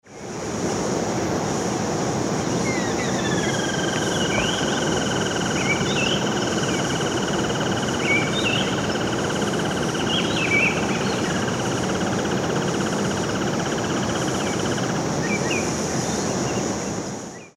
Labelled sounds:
Chusquea Tapaculo (Scytalopus parkeri)
- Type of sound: song
- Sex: male
- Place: Morona-Santiago: Páramo de Matanga, Ecuador
- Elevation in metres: 3060
- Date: 1996-02-09 06:04
- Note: Tape ref. CXXVIIA 661-665